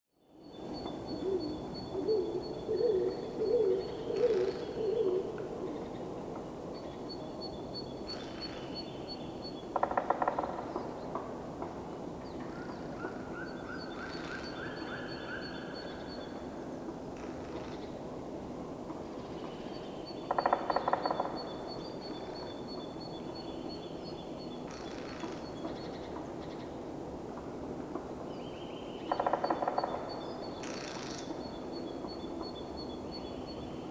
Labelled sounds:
Stock Dove (Columba oenas)
- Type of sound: song
- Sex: male
- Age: adult
- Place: Gmina Leszno (near Leszno), Powiat warszawski zachodni, mazowieckie, Poland
- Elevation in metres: 90
- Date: 2021-02-23 09:00
- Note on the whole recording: Male by the hollow